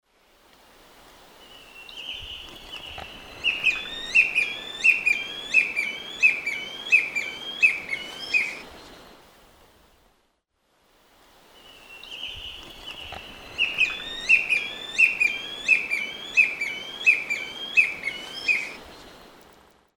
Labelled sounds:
Strong-billed Woodcreeper (Xiphocolaptes promeropirhynchus)
- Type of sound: song
- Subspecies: promeropirhynchus
- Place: Napo: upper Cordillera de los Huacamayos, Ecuador
- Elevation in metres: 2200